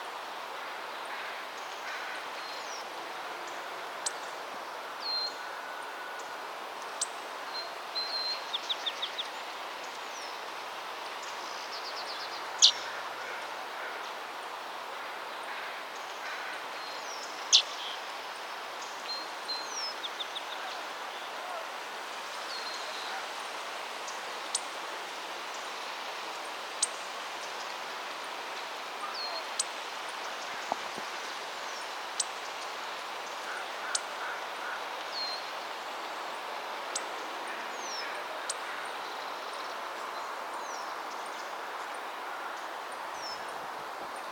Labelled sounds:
Common Yellowthroat (Geothlypis trichas)
- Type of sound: call
- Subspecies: arizela
- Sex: male
- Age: adult
- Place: Vancouver Island (near Victoria), Capital, British Columbia, Canada
- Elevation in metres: 10
- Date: 2021-07-03 18:50
- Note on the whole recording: Lengthy recording of natural vocalizations of single male. It is difficult to get close to these individuals because they perch in dense grasslands and move away if approached. This male allowed me to approach slowly within 3 meters while moving close to the ground. It has two vocalizations: (1) a short "click" about every 2 to 3 seconds while giving a short upward tail twitch and (2) an occasional louder, longer "chirp"